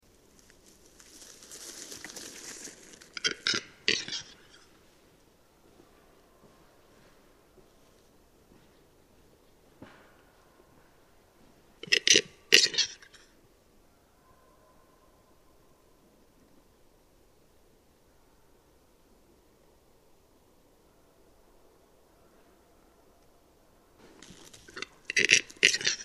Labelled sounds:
Western Capercaillie (Tetrao urogallus)
- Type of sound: Display
- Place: Ullene, Falköping, Västergötland, Sweden
- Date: 2009-01-31
- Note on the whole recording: Display mad